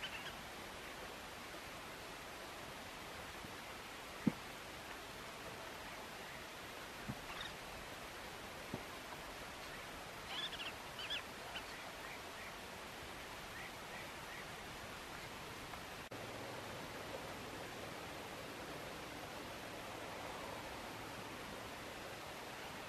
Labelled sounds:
Collared Pratincole (Glareola pratincola)